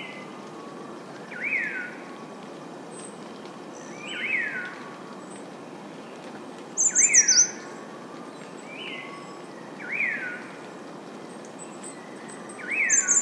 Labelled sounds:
Ashy-throated Warbler (Phylloscopus maculipennis)
- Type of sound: song